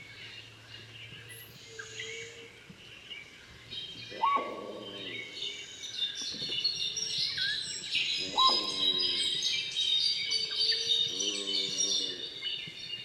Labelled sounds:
Crested Guan (Penelope purpurascens)
- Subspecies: purpurascens